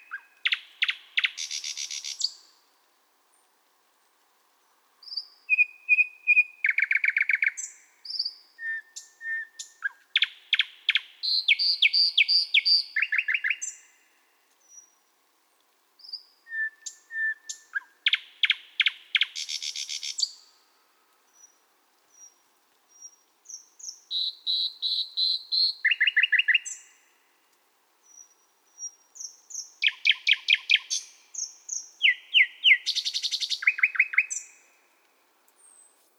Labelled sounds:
Common Nightingale (Luscinia megarhynchos)
- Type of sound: song